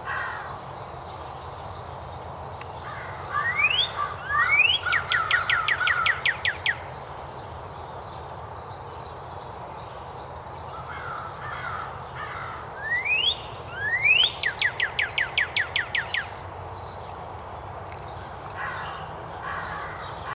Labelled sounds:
Northern Cardinal (Cardinalis cardinalis)
- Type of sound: song